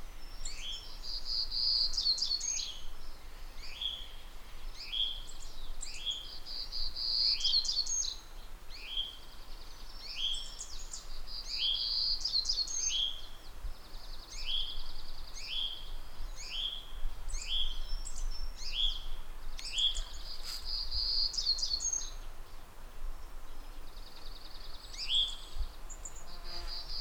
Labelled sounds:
Townsend's Warbler (Setophaga townsendi)
- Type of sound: Recorded on a Marantz PMD661 recorder using a Sennheiser ME66 microphone. playback-used:no